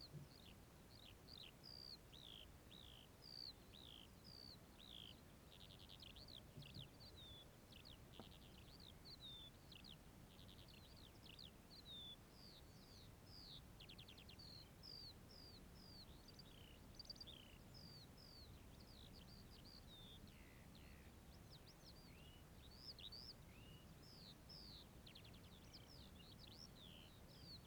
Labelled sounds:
Eurasian Skylark (Alauda arvensis)
- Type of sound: song